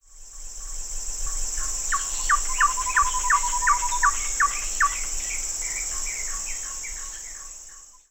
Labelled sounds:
Bold-striped Tit-Babbler (Mixornis bornensis)
- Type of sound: call, song
- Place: SAFE project, Sabah, Borneo, Malaysia
- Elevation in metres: 400